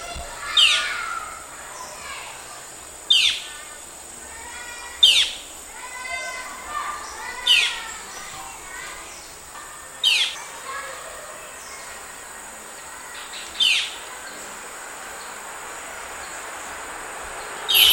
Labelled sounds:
Metallic Starling (Aplonis metallica)
- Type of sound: call
- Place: Weda, Central Halmahera, North Maluku, Indonesia
- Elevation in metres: 200
- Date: 2013-09-14 10:00
- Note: Several birds in a palm grove